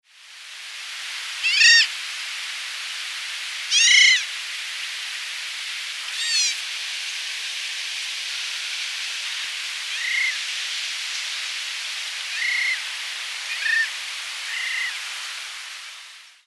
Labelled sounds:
Grey Gull (Leucophaeus modestus)
- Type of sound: song
- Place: Rio Lluta, I Region, Chile
- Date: 2005-11-22